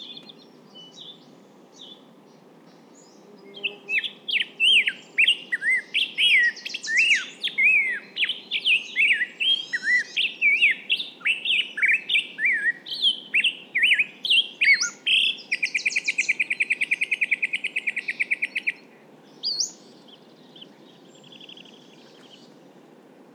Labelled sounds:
Black-headed Grosbeak (Pheucticus melanocephalus)
- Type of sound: song